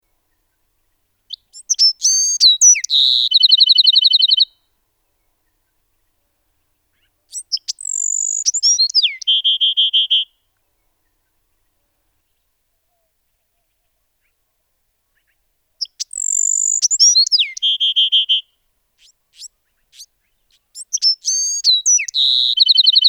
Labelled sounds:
Bewick's Wren (Thryomanes bewickii)
- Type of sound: song
- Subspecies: eremophilus
- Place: Cherokee Creek, at the Little Snake River, Moffat Co., Colorado, United States
- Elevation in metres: 1870
- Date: 2012-05-12 07:40
- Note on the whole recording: natural vocalization from a bird singing in sparse pinyon-juniper forest